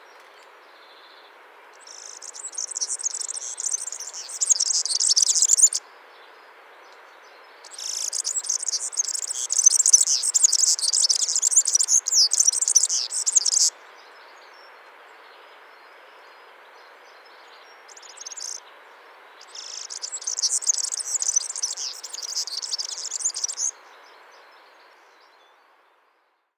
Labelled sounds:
European Serin (Serinus serinus)
- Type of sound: song